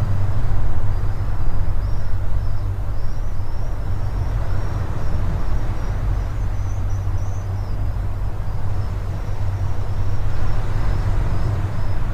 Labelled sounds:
White-rumped Swift (Apus caffer)